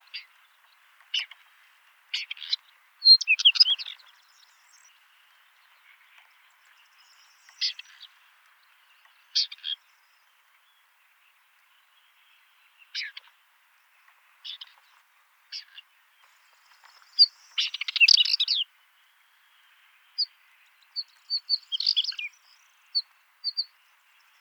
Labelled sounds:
Northern Wheatear (Oenanthe oenanthe)
- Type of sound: call, song
- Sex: male
- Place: Comuna Sarichioi, Județul Tulcea, Romania
- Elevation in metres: 50
- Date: 2014-05-05 18:00